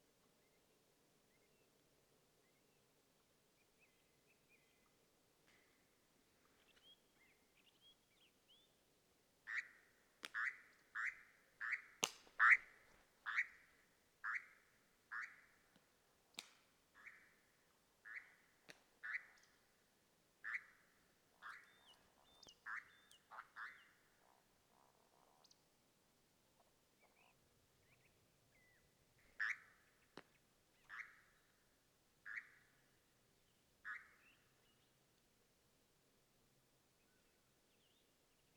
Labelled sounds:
European Nightjar (Caprimulgus europaeus)